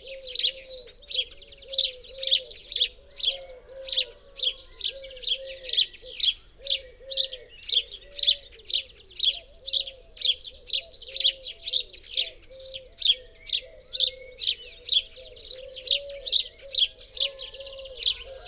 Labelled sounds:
House Sparrow (Passer domesticus)
- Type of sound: call